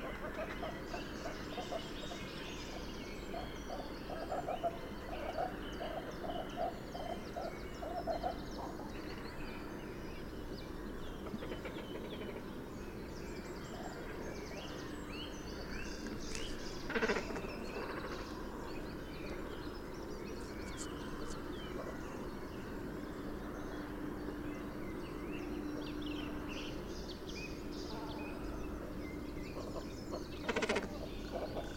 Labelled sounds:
Great Cormorant (Phalacrocorax carbo)
- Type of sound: call